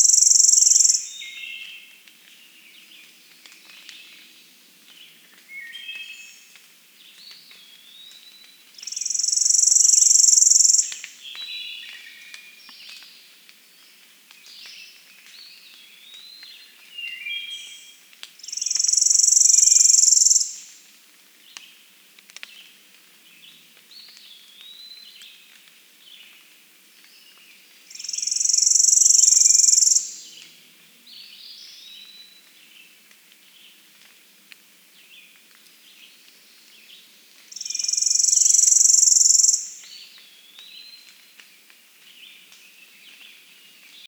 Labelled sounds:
Worm-eating Warbler (Helmitheros vermivorum)
- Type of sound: song